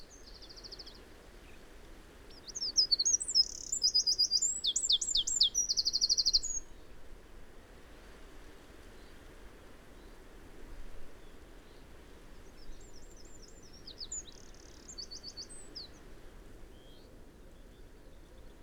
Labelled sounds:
Eurasian Wren (Troglodytes troglodytes)
- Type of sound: song
- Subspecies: troglodytes
- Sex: male
- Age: adult
- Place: Ryedale District (near West Lutton), North Yorkshire, England, United Kingdom
- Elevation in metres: 90
- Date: 2022-05-11 06:10